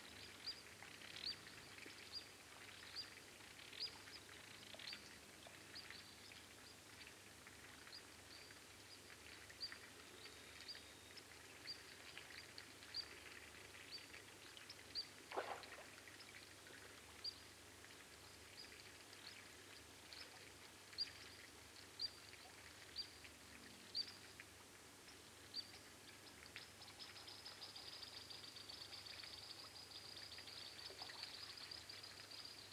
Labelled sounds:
Black-fronted Dotterel (Elseyornis melanops)
- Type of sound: call